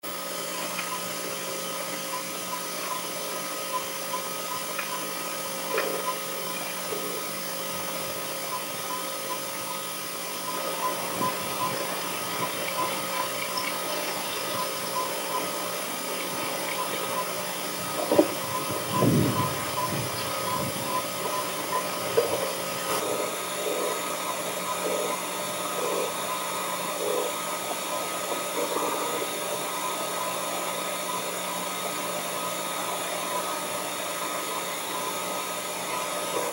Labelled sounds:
Yellow-rumped Tinkerbird (Pogoniulus bilineatus)
- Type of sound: song
- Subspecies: jacksoni
- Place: Outspan Country Club, Nyeri, Kenya
- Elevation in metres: 1900
- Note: Bad recording of distant bird captured with a video camera